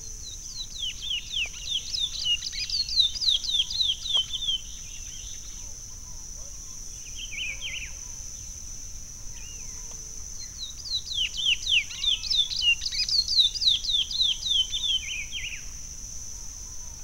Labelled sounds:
Chestnut-bellied Seed Finch (Sporophila angolensis)
- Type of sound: song